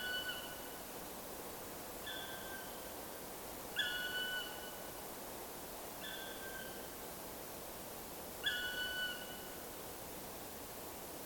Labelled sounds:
Black Woodpecker (Dryocopus martius)